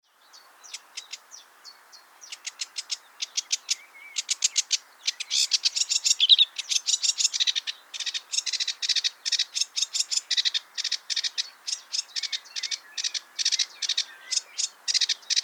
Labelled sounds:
Sedge Warbler (Acrocephalus schoenobaenus)
- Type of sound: song
- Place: De Blankaart, Diksmuide, West-Vlaanderen, Belgium
- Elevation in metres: 0
- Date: 2019-04-29